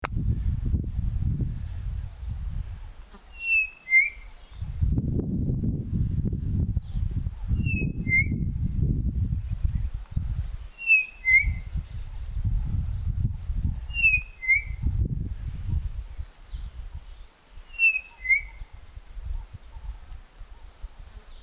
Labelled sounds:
Bokmakierie (Telophorus zeylonus)
- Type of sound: call
- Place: Traacha, Smithfield, Free State, South Africa
- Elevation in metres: 1300
- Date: 2018-03-22 11:00